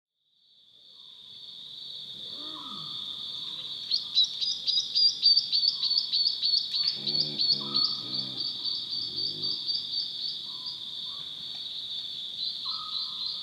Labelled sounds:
Three-banded Plover (Charadrius tricollaris)
- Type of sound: call
- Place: Limpopo River, Botswana
- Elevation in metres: 550
- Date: 2023-09-06 03:30